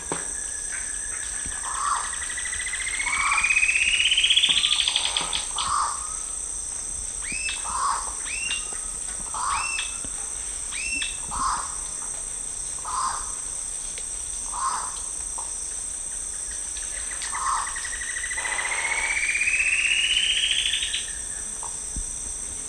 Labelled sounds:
Striped Woodcreeper (Xiphorhynchus obsoletus)
- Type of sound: song